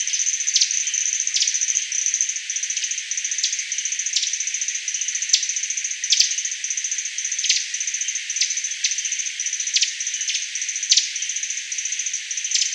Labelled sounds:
Evergreen Forest Warbler (Bradypterus lopezi)
- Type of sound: call
- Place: Vikongwa camp and general area, Ndundulu, Udzungwa Mts, Tanzania
- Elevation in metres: 1385
- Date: 2018-11-03 11:42
- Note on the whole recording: Volume increase and high pass filter applied using Audacity. Possible three individuals